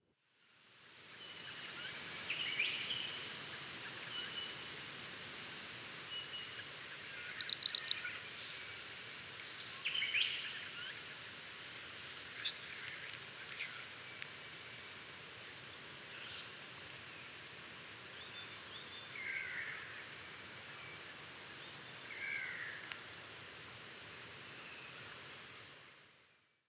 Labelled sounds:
Blue-breasted Fairywren (Malurus pulcherrimus)
- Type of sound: call, song
- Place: Tomingley Rd, Dryandra Woodland, Western Australia, Australia
- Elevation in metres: 340
- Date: 2017-07-25 08:00